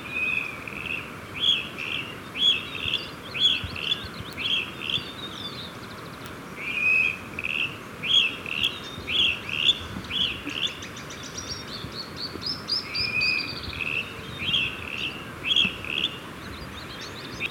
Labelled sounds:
Plumbeous Rail (Pardirallus sanguinolentus)
- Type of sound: song